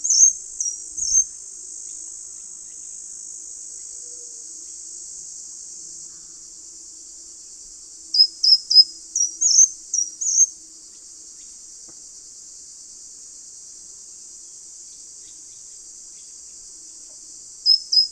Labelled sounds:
Short-toed Treecreeper (Certhia brachydactyla)